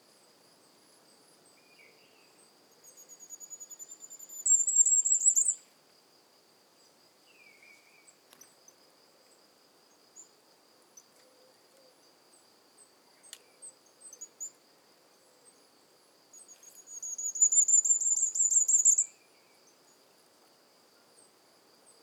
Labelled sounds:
Common Firecrest (Regulus ignicapilla)
- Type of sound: song